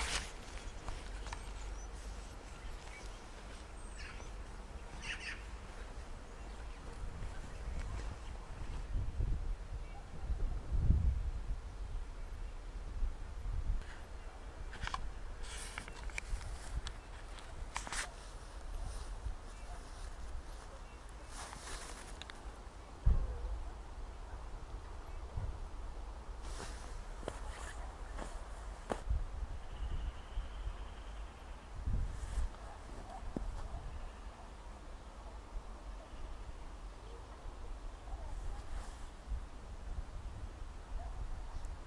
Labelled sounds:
Eurasian Magpie (Pica pica)